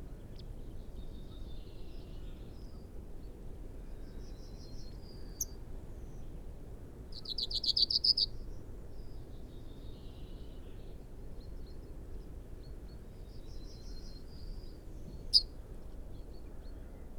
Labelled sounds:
Yellowhammer (Emberiza citrinella)